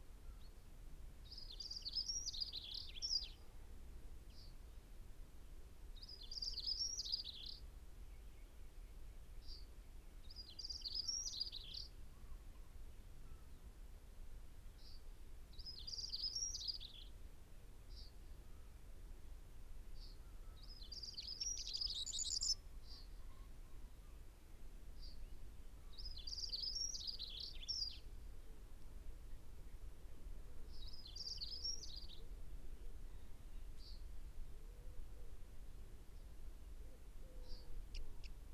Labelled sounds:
Corn Bunting (Emberiza calandra)
- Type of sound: song